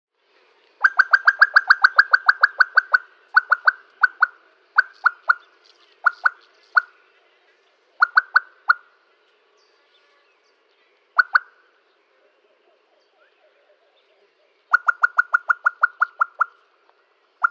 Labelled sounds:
Moustached Turca (Pteroptochos megapodius)